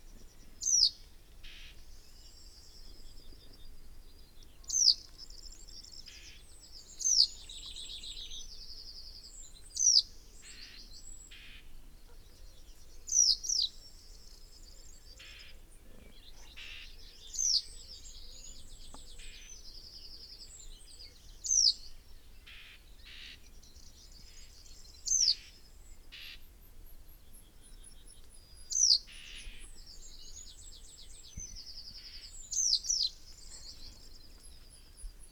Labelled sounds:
Western Yellow Wagtail (Motacilla flava)
- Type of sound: call